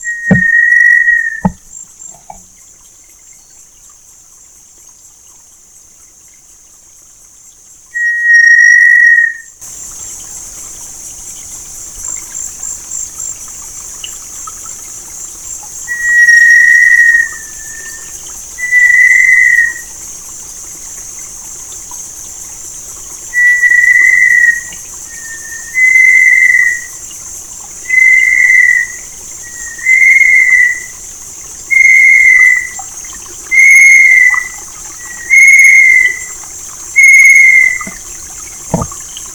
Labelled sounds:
Little Tinamou (Crypturellus soui)
- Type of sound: call
- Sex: male
- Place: Ribeirão João Leite - Goiânia, GO, Brazil
- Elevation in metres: 800
- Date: 2017-01-22 06:30
- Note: Ave praticamente desaparecida das proximidades de Goiânia - Área de nascentes com floresta secas dentro de uma área preservada do Lago de abastecimento de água de Goiania - Um número considerável da espécie vocalizam sempre juntos no entardecer e amanhecer na área. Com André Mendonça ( o descobridor dessa espécie praticamente extinta localmente em Goiania0 Marcia Bessa e Julio César